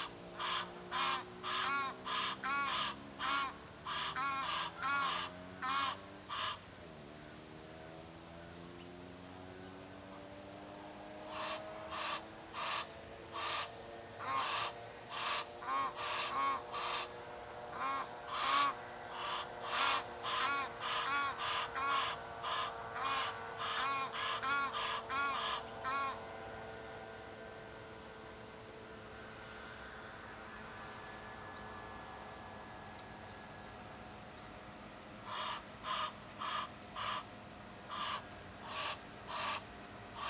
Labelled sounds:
Egyptian Goose (Alopochen aegyptiaca)
- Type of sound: call